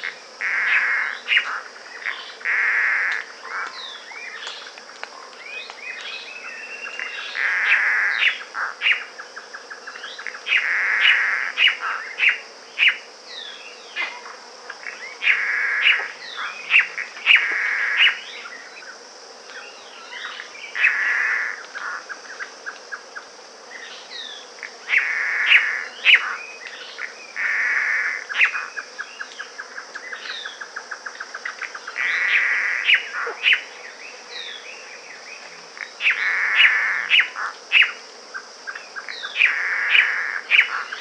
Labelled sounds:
Mato Grosso Antbird (Cercomacra melanaria)